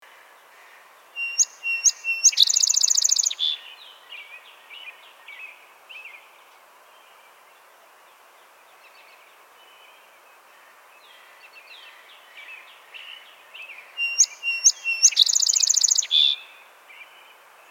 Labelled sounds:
Song Sparrow (Melospiza melodia)
- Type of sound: song
- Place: Powderhorn Park, Minneapolis, Hennepin, Minnesota, United States
- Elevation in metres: 260
- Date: 2013-04-27 05:24
- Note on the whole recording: First individual recorded today. Singing before dawn from shoreline vegetation along a pond in urban park. Filtered low frequencies for urban noise. Recorded with Olympus LS-10S and Sennheiser ME66. Distance to microphone ~ 5m